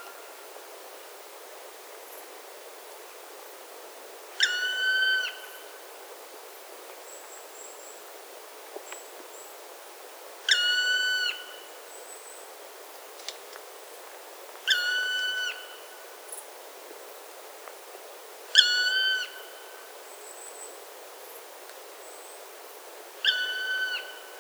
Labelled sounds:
Black Woodpecker (Dryocopus martius)